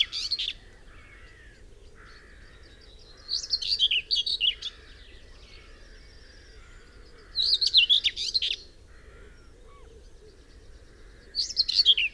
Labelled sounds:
Common Whitethroat (Curruca communis)
- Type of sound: song